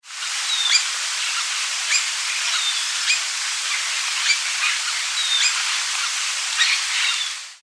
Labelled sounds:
White-fronted Woodpecker (Melanerpes cactorum)
- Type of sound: call
- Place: San Javier, Santa Fe, Argentina
- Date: 2005-11-03